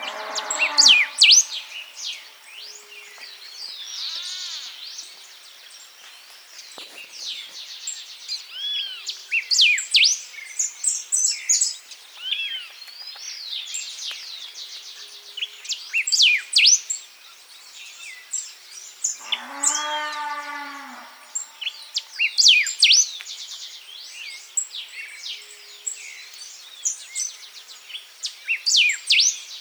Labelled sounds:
Saffron Finch (Sicalis flaveola)
- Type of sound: song